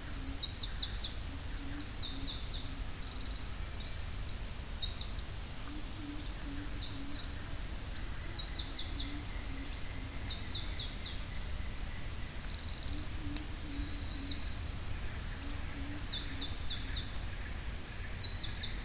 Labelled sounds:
Ruby-cheeked Sunbird (Chalcoparia singalensis)